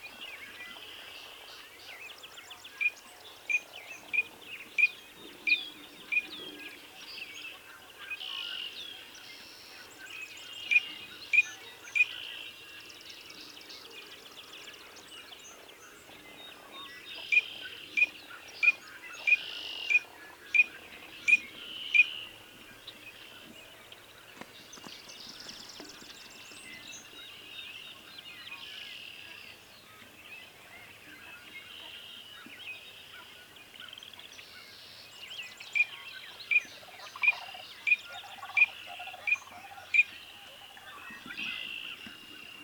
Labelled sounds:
Green-winged Teal (Anas carolinensis)
- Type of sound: male peep